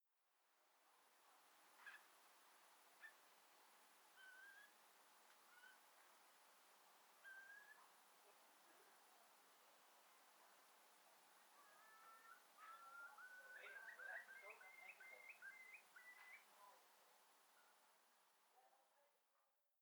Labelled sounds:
Eurasian Curlew (Numenius arquata)
- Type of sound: flight call, song
- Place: Arnhem, Arnhem, Gelderland, Netherlands
- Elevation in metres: 10
- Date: 2017-08-24 21:52
- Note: A courtship call during a nocturnal flight